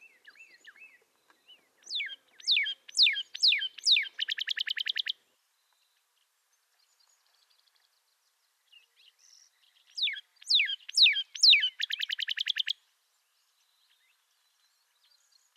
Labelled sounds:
Northern Cardinal (Cardinalis cardinalis)
- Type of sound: song